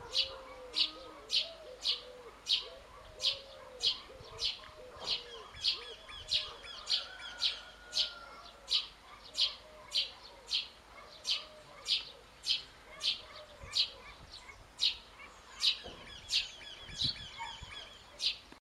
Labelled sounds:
Eurasian Wryneck (Jynx torquilla)
- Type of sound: song